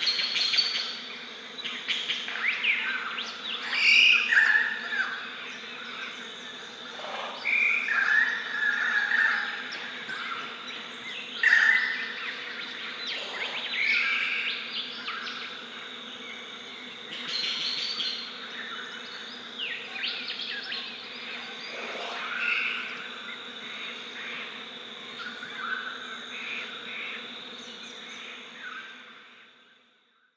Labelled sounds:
Superb Lyrebird (Menura novaehollandiae)
- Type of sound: song